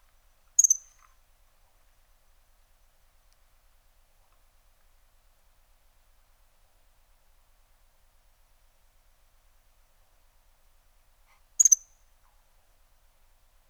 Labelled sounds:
Cipo Canastero (Asthenes luizae)
- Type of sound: call
- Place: Campina do Bananal, Brazil
- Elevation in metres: 1200
- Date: 2023-12-01 09:05